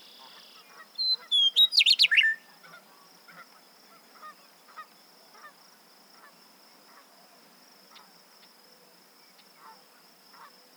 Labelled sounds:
Western Meadowlark (Sturnella neglecta)
- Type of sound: song